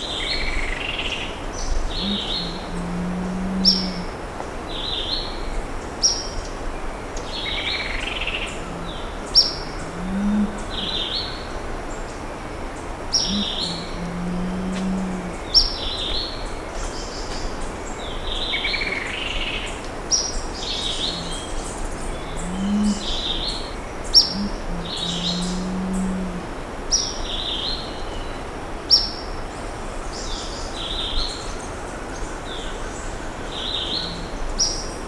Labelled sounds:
Salvin's Curassow (Mitu salvini)
- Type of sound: song